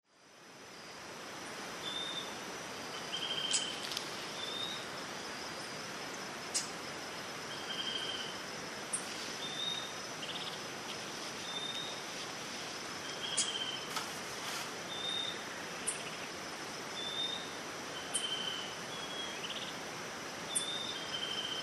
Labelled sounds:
Western Wood Pewee (Contopus sordidulus)
- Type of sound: call
- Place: ACM Riberas del Zamora, Limón Indanza, Morona Santiago, Ecuador
- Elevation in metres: 650
- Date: 2014-03-22 10:30